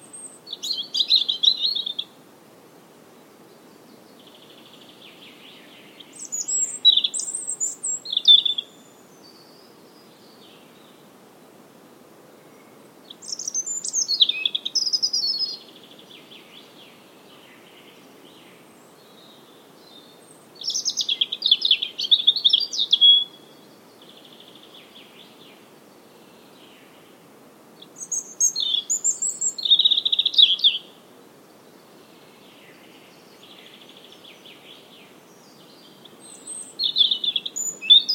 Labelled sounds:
European Robin (Erithacus rubecula)
- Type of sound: song